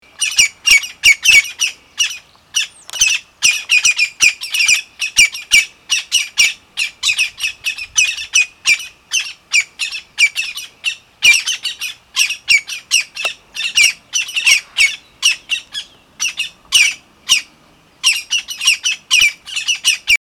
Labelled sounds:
Campo Flicker (Colaptes campestris)
- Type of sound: alarm call
- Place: Lavras, Lavras, Minas Gerais, Brazil
- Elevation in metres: 850